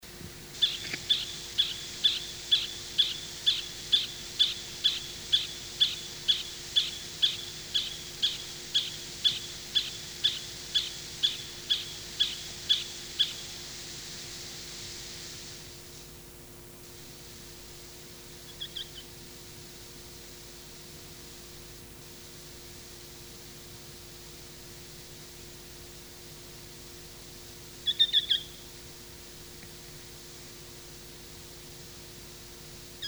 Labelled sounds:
Puna Tapaculo (Scytalopus simonsi)
- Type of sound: call, song, male song (natural) and female call (natural and after playback)
- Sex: female, male
- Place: Puno: above Cuyocuyo, Peru
- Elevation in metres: 3900
- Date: 1983-12-22
- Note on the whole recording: Among rocks in puna grassland. Female collected (ZMUC 80027)